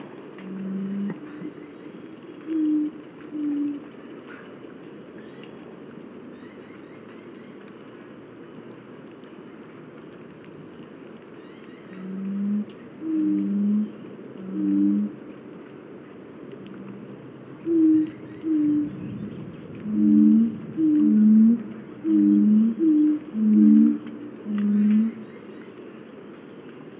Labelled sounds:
Goliath Coucal (Centropus goliath)
- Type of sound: call, song
- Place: Foli, Halmahera, Indonesia
- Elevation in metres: 120
- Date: 2017-07-08 08:00